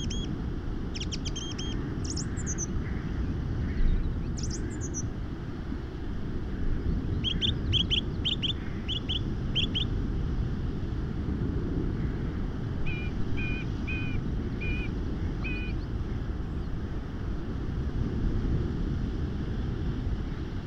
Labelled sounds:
Song Thrush (Turdus philomelos)